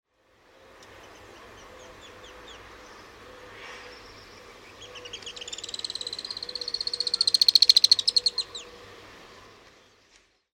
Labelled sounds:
Alpine Swift (Tachymarptis melba)
- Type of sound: call, flight call
- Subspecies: melba
- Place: Premià de Mar, Spain
- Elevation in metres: 0
- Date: 2021-04-02 09:00